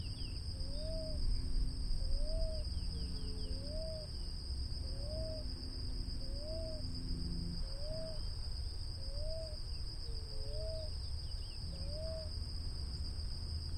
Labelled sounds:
Common Ground Dove (Columbina passerina)
- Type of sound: song
- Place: CAmino a los limones Tlayecac Morelos, Mexico
- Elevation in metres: 1400
- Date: 2016-07-12 18:30